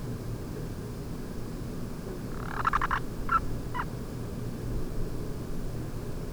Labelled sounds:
Black-billed Cuckoo (Coccyzus erythropthalmus)
- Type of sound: nocturnal flight call
- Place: Township Of Cavan Monaghan (near Millbrook), Peterborough County, Ontario, Canada
- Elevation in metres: 260
- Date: 2022-07-25 00:00
- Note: Typical NFC "chortle" but with 2 extra guttural notes at the end